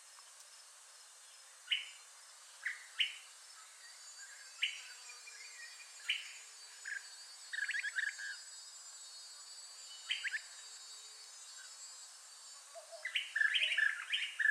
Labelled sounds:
Brown-crested Flycatcher (Myiarchus tyrannulus)